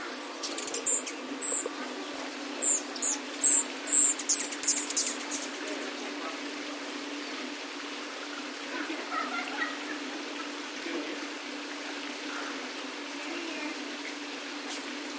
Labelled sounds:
Allen's Hummingbird (Selasphorus sasin)
- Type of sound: call